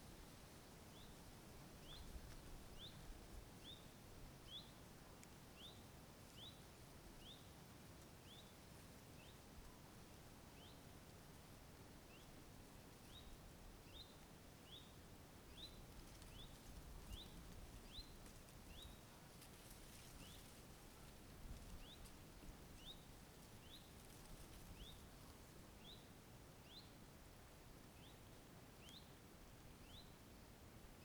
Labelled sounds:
Common Chiffchaff (Phylloscopus collybita)
- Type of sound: call
- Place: Gmina Góra (near Radosław), górowski, Dolnośląskie, Poland
- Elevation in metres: 80
- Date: 2021-04-04 14:12
- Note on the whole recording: Small tree group (mainly poplar) in the small river valley surrounded by meadows. Recorder Zoom H1n. No edit